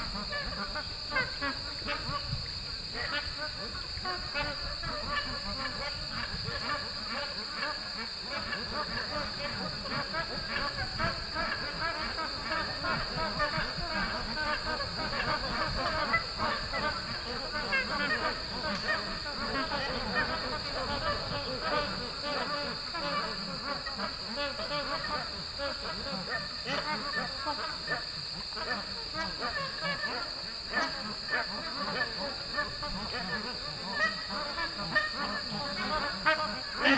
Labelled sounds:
Magpie Goose (Anseranas semipalmata)
- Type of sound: call